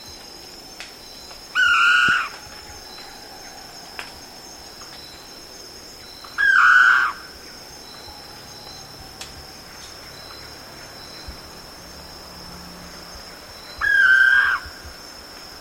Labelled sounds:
Palawan Frogmouth (Batrachostomus chaseni)
- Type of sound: call, song
- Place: Sabang, Palawan, Philippines
- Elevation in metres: 110
- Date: 2015-01-29 05:30